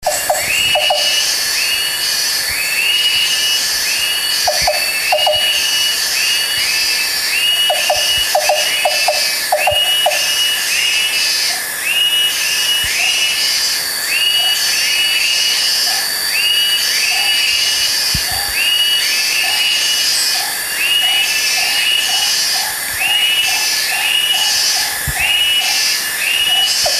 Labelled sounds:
Black-banded Barbet (Psilopogon javensis)
- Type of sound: song
- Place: Carita, Java, Indonesia
- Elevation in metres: 300
- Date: 2009-07-25